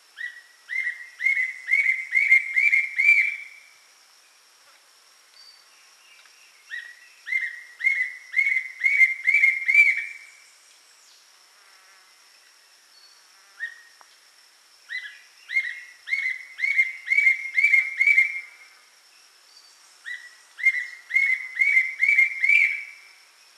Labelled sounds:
Bright-rumped Attila (Attila spadiceus)
- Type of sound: song